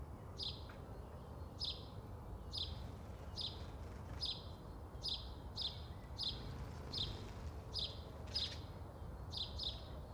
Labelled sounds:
House Sparrow (Passer domesticus)
- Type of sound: song
- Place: Arnhem, Arnhem, Gelderland, Netherlands
- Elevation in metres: 10
- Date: 2016-05-01 07:49